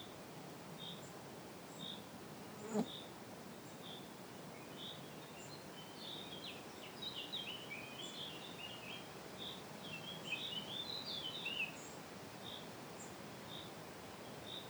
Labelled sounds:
Spotted Flycatcher (Muscicapa striata)